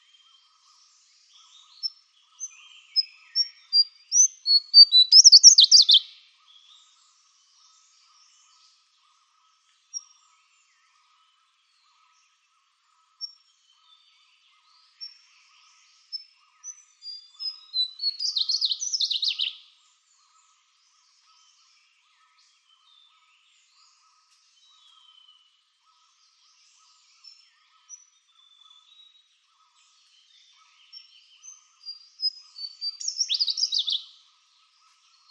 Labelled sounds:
Slaty-bellied Tesia (Tesia olivea)
- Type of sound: song
- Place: Doi Inthanon National Park, Chiang Mai, Thailand
- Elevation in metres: 1600
- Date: 2015-02-21 10:30